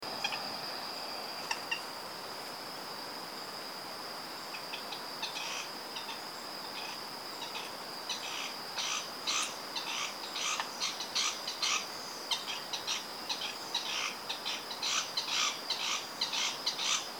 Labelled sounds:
Streak-breasted Treehunter (Thripadectes rufobrunneus)
- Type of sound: song
- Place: San Gerardo Biological Station, Guanacaste, Costa Rica
- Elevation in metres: 1200
- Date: 2019-02-08